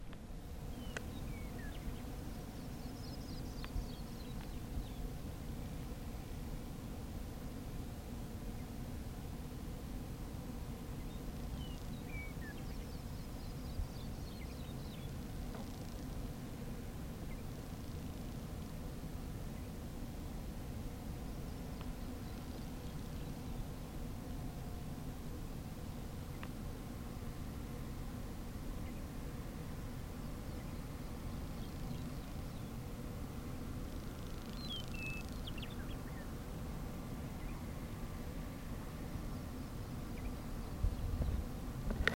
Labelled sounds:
Sprague's Pipit (Anthus spragueii)
- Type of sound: song
- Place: Kevin Rim, Toole County, Montana, United States
- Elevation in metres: 1200
- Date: 2015-04-21 05:52